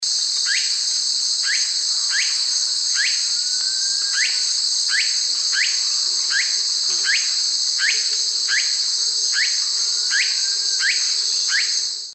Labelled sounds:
Saturnine Antshrike (Thamnomanes saturninus)
- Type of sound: call
- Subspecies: huallagae
- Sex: male
- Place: Rio Javarí, AM. Reserva Natural Palmarí, Brazil
- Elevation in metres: 80
- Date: 2003-09-22 10:30